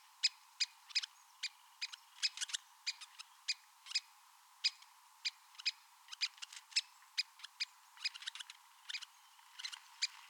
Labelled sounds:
Lesser Spotted Woodpecker (Dryobates minor)